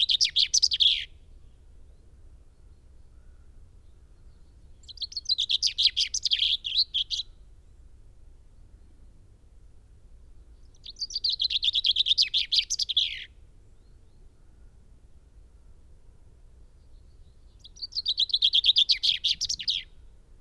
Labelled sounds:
Common Chaffinch (Fringilla coelebs)
- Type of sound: song